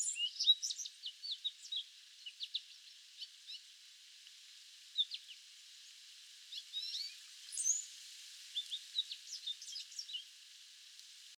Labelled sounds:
American Goldfinch (Spinus tristis)
- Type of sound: song